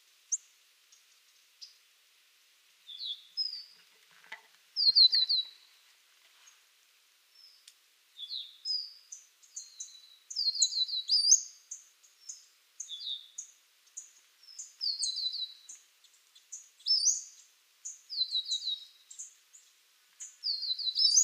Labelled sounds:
Pacific-slope Flycatcher (Empidonax difficilis)
- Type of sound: call